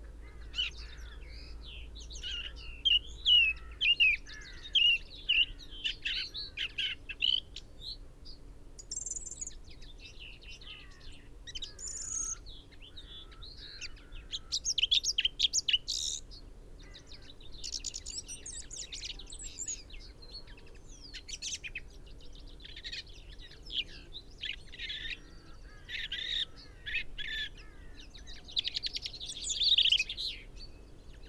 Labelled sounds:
Song Thrush (Turdus philomelos)
- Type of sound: song